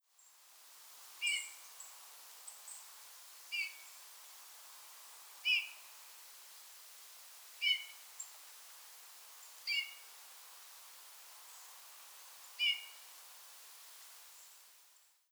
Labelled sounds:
Eurasian Bullfinch (Pyrrhula pyrrhula)
- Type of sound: call
- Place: Paluküla, Kastre Rural Municipality, Tartu maakond, Estonia
- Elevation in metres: 110
- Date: 2020-08-11 07:00